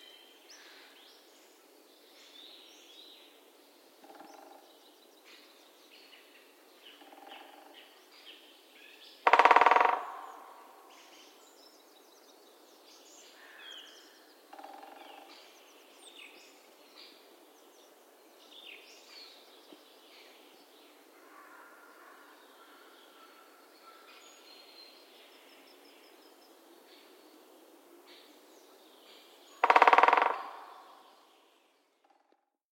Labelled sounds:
Great Spotted Woodpecker (Dendrocopos major)
- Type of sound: drumming